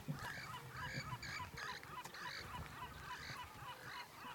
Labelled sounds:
Western Swamphen (Porphyrio porphyrio)
- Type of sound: call
- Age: adult
- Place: Vauvert, Gard, Occitanie, France
- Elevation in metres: 0
- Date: 2021-02-06 09:30